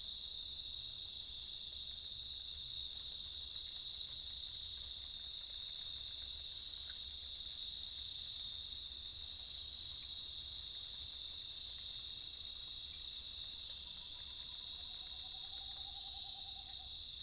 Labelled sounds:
'Santa Marta' Screech-Owl (Megascops sp)
- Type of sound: song